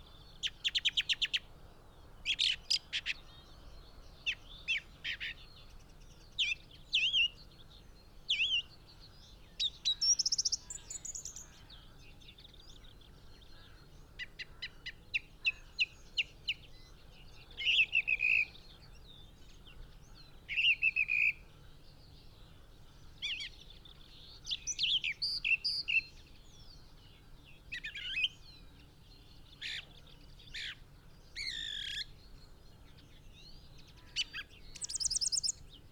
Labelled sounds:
Song Thrush (Turdus philomelos)
- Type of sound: song